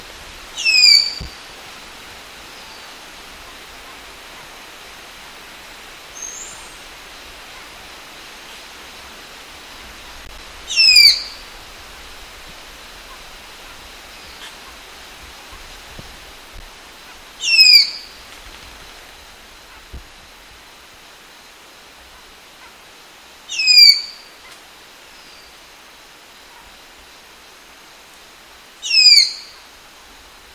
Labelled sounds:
Black-and-crimson Oriole (Oriolus cruentus)
- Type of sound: song
- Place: Fraser's Hill, Pahang, Malaysia
- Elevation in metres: 1200
- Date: 2014-07-25 16:30